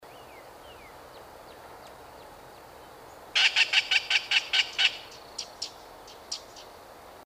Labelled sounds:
Least Bittern (Ixobrychus exilis)
- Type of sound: call
- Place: Bailey Tract, Sanibel Island, Lee, Florida, United States
- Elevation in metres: 0
- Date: 2016-02-22 06:47
- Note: Spartina marsh, heard several times in the half hour before sunrise, no more calls heard after sunrise